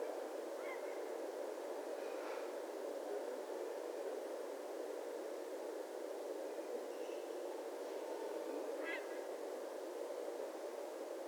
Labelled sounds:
Grey Heron (Ardea cinerea)
- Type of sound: nocturnal flight call
- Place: Avignon, Vaucluse, Provence-Alpes-Côte d'Azur, France
- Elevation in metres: 20
- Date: 2020-04-01 21:30